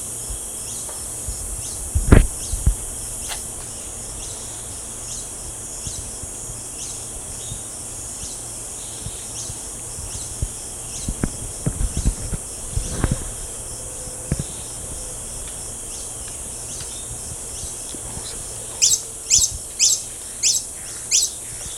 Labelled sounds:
Long-billed Hermit (Phaethornis longirostris)
- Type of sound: song